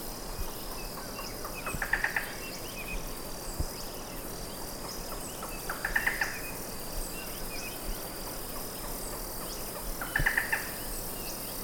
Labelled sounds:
Barred Forest Falcon (Micrastur ruficollis)
- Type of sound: duet